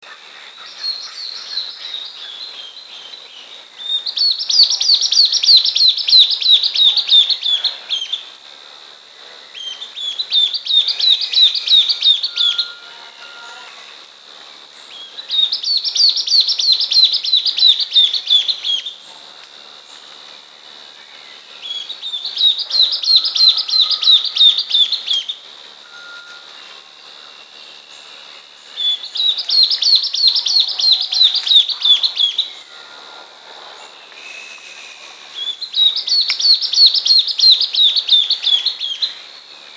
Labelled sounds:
Spot-backed Antbird (Hylophylax naevius)
- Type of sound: song
- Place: Floresta Nacional de Carajás, PA, Brazil
- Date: 2009-08-16